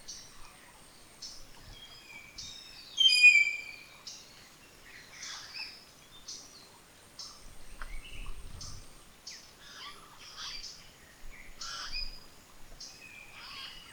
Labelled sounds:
Southern Hill Myna (Gracula indica)
- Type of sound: call